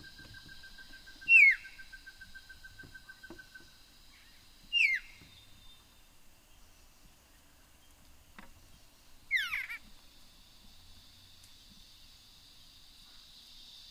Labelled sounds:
Chestnut-winged Starling (Onychognathus fulgidus)
- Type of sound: call